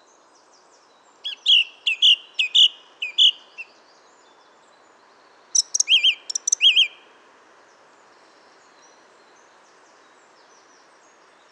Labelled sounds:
Song Thrush (Turdus philomelos)
- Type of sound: song